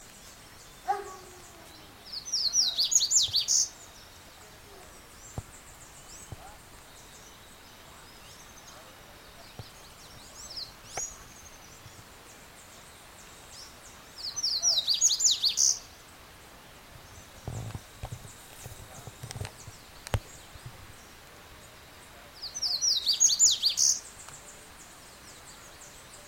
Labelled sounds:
Yellow-bellied Seedeater (Sporophila nigricollis)
- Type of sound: song
- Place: Reserva La Romera, Sabaneta, Antioquia, Colombia
- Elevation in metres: 1900
- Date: 2014-07-13 07:35